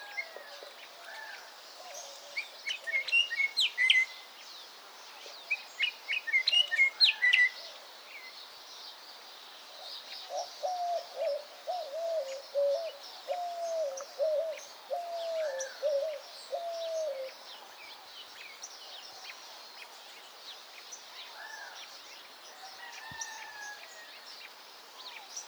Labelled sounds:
Scott's Oriole (Icterus parisorum)
- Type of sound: song